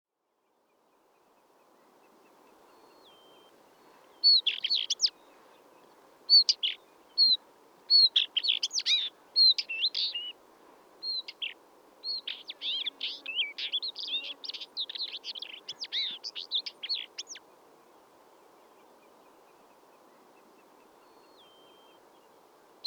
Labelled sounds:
Northern Wheatear (Oenanthe oenanthe)
- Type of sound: song
- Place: Nome, Nome Census Area, Alaska, United States
- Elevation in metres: 0
- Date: 2017-06-07 07:36